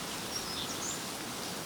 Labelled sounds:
Short-toed Treecreeper (Certhia brachydactyla)
- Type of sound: song
- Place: Conceição de Tavira, Tavira, Faro, Portugal
- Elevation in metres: 70
- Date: 2019-02-17 09:22